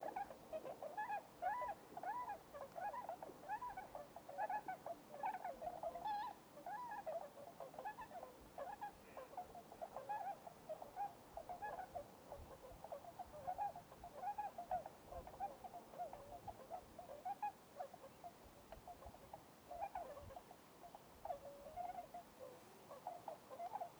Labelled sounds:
Tundra Swan (Cygnus columbianus)
- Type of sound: call
- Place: Su Zhou Shi, Jiang Su Sheng, China
- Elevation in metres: 0
- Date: 2024-01-05 11:25